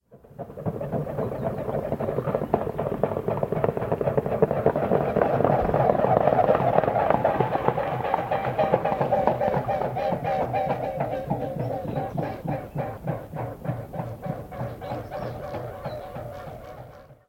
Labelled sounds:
Mute Swan (Cygnus olor)
- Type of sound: flight call
- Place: Virolahti, Kymenlaakso, Finland
- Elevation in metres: 0
- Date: 2009-05-16 06:00